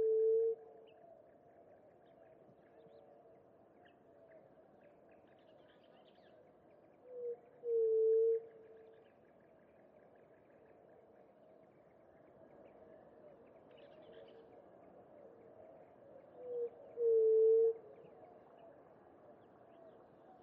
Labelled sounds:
White-tipped Dove (Leptotila verreauxi)
- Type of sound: song